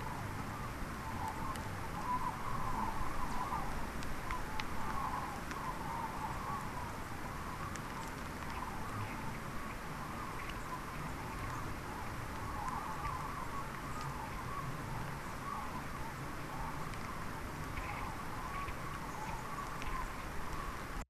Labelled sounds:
Common Crane (Grus grus)
- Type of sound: call